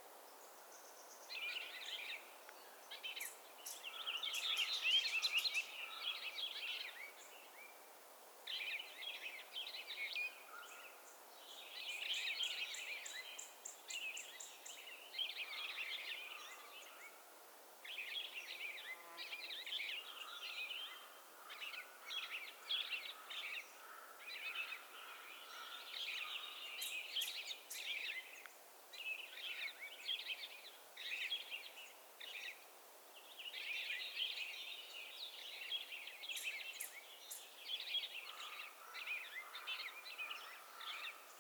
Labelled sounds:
Cassin's Finch (Haemorhous cassinii)